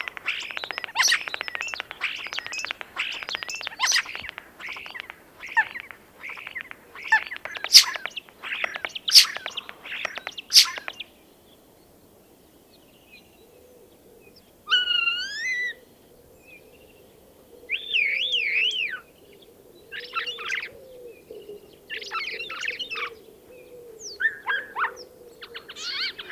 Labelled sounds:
Common Starling (Sturnus vulgaris)
- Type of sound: song